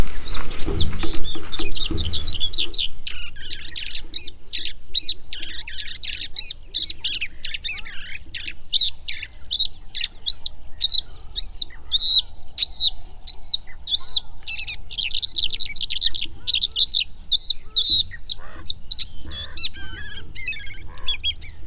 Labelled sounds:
Asian Short-toed Lark (Alaudala cheleensis)
- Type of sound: song
- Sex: male
- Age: adult
- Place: Högönö-Taranaiin-Hüree, Rashaant, Bulgan, Mongolia
- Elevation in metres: 1300
- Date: 2023-06-02 05:24